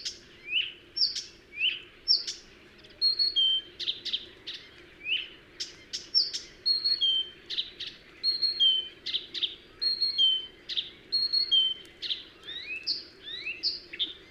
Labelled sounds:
Blyth's Reed Warbler (Acrocephalus dumetorum)
- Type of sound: song